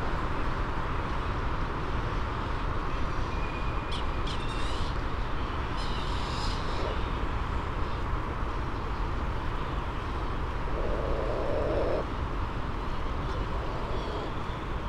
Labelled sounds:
Bonin Petrel (Pterodroma hypoleuca)